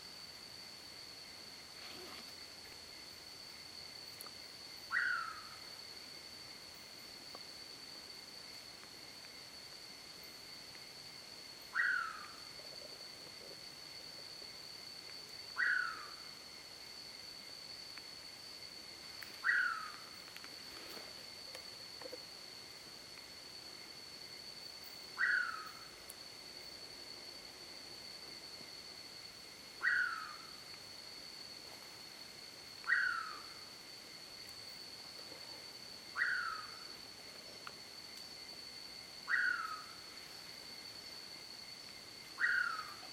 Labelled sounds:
Ocellated Poorwill (Nyctiphrynus ocellatus)
- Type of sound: song